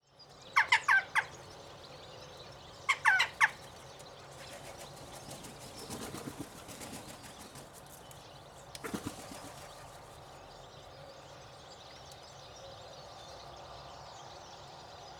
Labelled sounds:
Western Jackdaw (Coloeus monedula)
- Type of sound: call
- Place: Cordes-sur-Ciel, Tarn, Occitanie, France
- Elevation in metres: 280
- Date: 2022-01-25 08:45